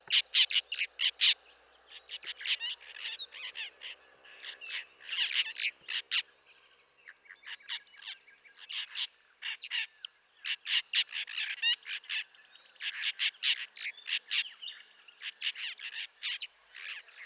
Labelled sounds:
White-fronted Amazon (Amazona albifrons)
- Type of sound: flight call
- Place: ecoturística las Ninfas La Crucecita, Santa María Huatulco, Oaxaca, Mexico
- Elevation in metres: 30
- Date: 2023-05-18 05:48